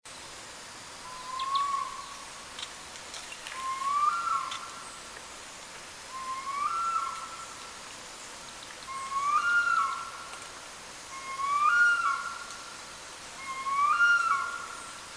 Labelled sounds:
Harpy Eagle (Harpia harpyja)
- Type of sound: call
- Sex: female
- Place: RPPN Serra Bonita, Camacan, BA, Brazil
- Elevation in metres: 400
- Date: 2018-06-16 11:00
- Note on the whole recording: Female calling near an active nest